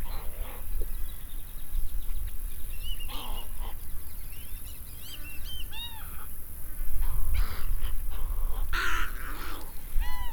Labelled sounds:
Snowy Egret (Egretta thula)
- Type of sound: call